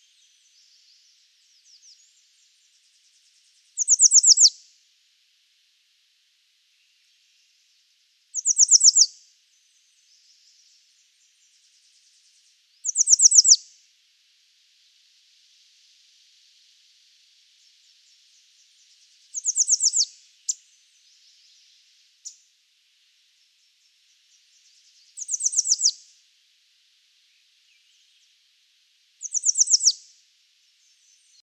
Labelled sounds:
American Redstart (Setophaga ruticilla)
- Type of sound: song